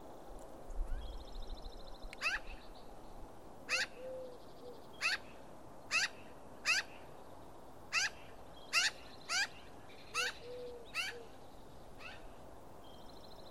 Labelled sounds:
Black-billed Magpie (Pica hudsonia)
- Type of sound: call
- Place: Lyons, Boulder County, Colorado, United States
- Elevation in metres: 1700
- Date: 2016-04-03 7:46
- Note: Two birds landed in a maple tree and called back and forth. After calling, they started feeding on a suet block. They were about 30 feet away